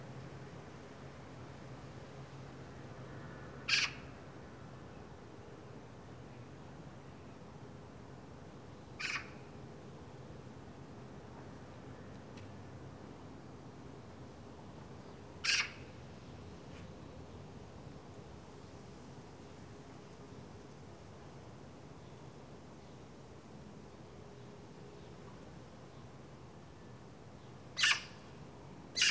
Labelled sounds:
Eurasian Magpie (Pica pica)
- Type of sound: call
- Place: Arnhem, Arnhem, Gelderland, Netherlands
- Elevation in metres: 10
- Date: 2016-06-20 05:21